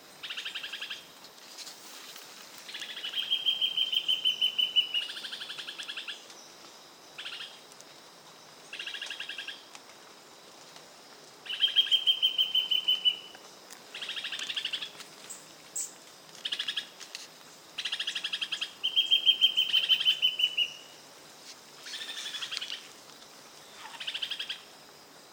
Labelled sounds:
Western Fire-eye (Pyriglena maura)